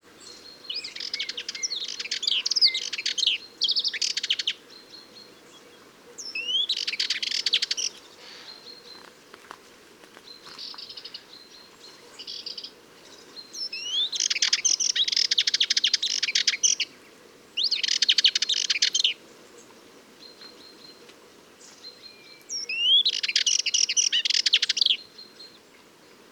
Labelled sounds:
Sardinian Warbler (Curruca melanocephala)
- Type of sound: song
- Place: PN de Monfrague, Extremadura, Spain
- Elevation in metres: 280
- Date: 2013-04-05 11:02